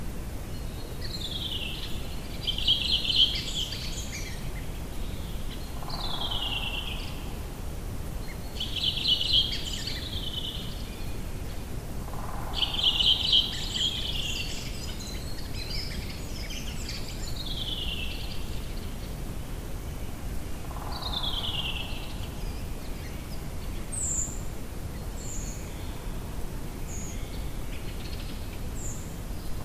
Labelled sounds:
Redwing (Turdus iliacus)
- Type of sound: flight call, song
- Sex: male
- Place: Hajnówka, hajnowski, podlaskie, Poland
- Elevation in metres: 170
- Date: 2015-04-05 10:00